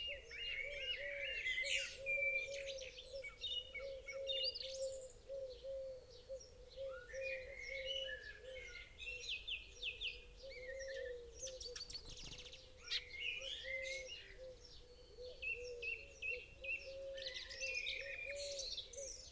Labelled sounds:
Eurasian Tree Sparrow (Passer montanus)